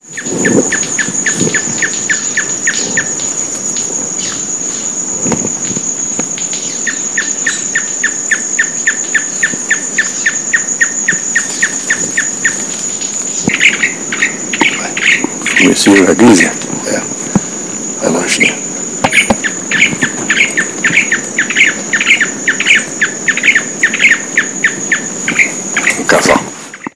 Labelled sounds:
Southern White-fringed Antwren (Formicivora grisea)
- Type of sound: song
- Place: Fazenda Country, Canavieiras, Bahia state, Brazil
- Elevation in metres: 50
- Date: 2013-10-11 08:00